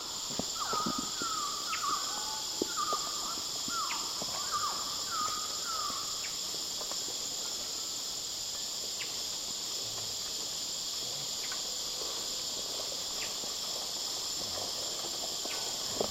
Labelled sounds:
Yellow-gaped Honeyeater (Microptilotis flavirictus)
- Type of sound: call
- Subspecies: flavirictus
- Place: Kwatu Lodge, Ketu River (Elevala River tributary), Western Province, Papua New Guinea
- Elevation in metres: 40
- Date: 2016-06-07 17:00
- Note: Many Meliphaga have very similar "chup" calls and scolds, so good to identify this one to species, the pale pinkish-yellow legs and prominent gape plus the primary forest edge habitat are good pointers